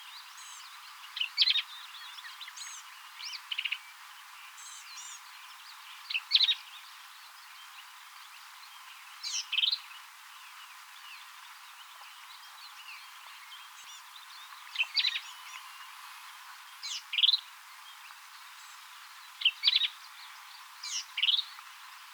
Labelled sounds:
Black-capped Vireo (Vireo atricapilla)
- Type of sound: song
- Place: Indiahoma, Comanche County, Oklahoma, United States
- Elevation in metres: 460
- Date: 2020-06-13 07:26